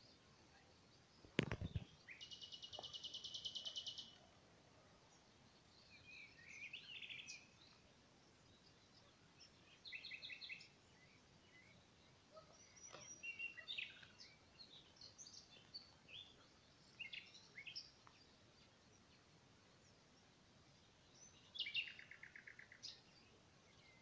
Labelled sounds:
Common Nightingale (Luscinia megarhynchos)
- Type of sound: song